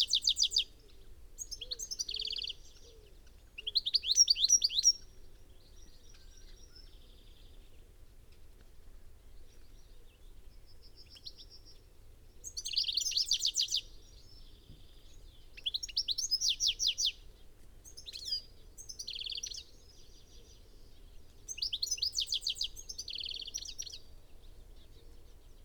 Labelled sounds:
European Goldfinch (Carduelis carduelis)
- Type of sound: song